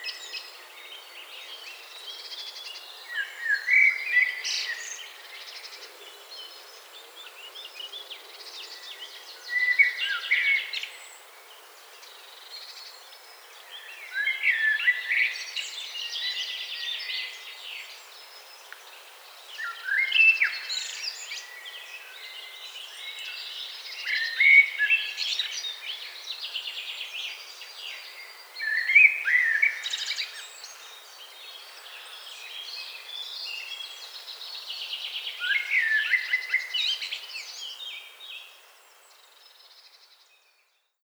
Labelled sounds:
Common Blackbird (Turdus merula)
- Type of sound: song